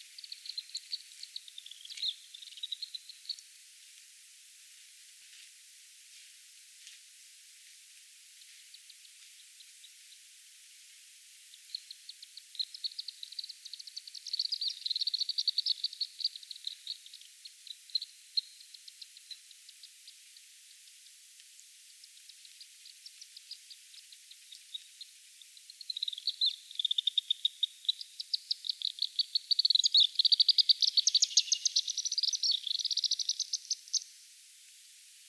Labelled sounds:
American Black Swift (Cypseloides niger)
- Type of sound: call